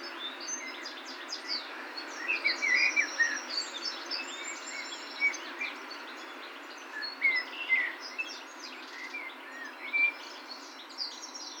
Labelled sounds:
Common Blackbird (Turdus merula)